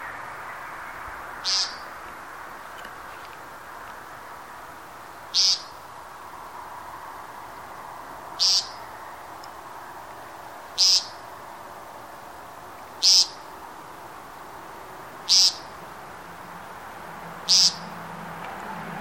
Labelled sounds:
American Woodcock (Scolopax minor)
- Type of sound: call
- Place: Burrillville, Providence County, Rhode Island, United States
- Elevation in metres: 170
- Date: 2016-03-12 18:15
- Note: Recorded with Canon EOS Rebel T3i built-in mic. Filtered for noise and amplified with Audacity. Behavior: Giving display flights (a group of ~4 males) and then landing on the ground and "peenting". Conditions: Mild (~50F), partly cloudy, dusk, crescent moon